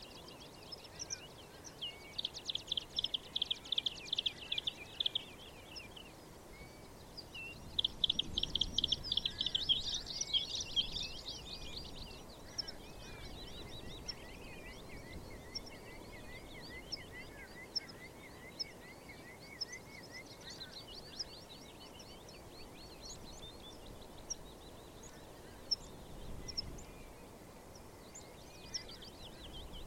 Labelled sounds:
Bluethroat (Luscinia svecica)
- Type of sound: song